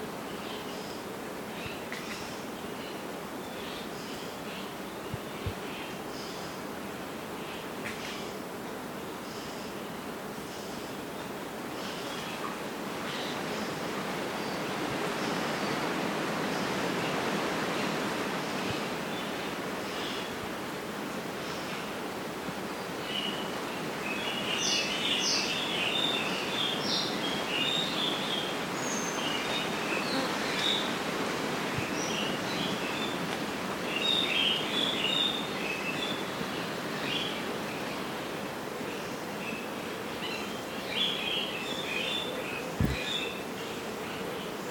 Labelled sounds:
Mariana Fruit Dove (Ptilinopus roseicapilla)
- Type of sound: song